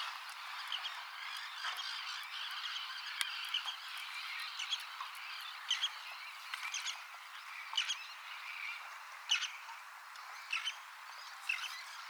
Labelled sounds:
Roseate Tern (Sterna dougallii)
- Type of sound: flight call
- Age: adult
- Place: Île aux Moutons, Fouesnant, France
- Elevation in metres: 0
- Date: 2023-05-28 18:00
- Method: in the hand
- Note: "kirriik" flight call of adult Roseate Tern